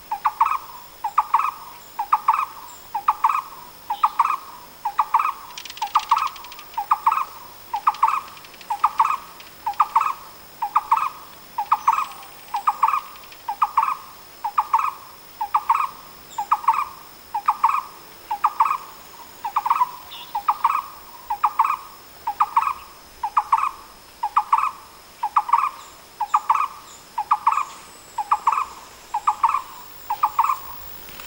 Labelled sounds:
Black-browed Barbet (Psilopogon oorti)
- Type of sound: song